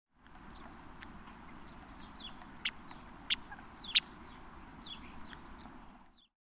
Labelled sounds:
Red-capped Plover (Charadrius ruficapillus)
- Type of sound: call
- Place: Avalon Beach, Victoria, Australia
- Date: 2023-10-12 17:00